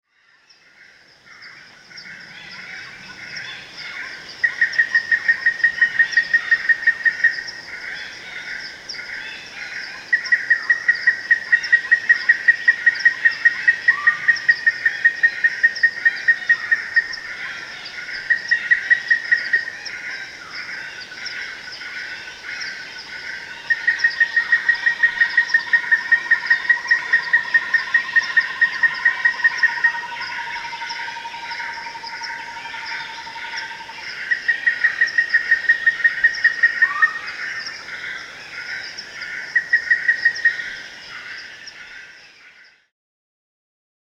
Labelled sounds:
Greater Racket-tailed Drongo (Dicrurus paradiseus)
- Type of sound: song
- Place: Cat Tien National Park, Cochinchina, Vietnam
- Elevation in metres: 370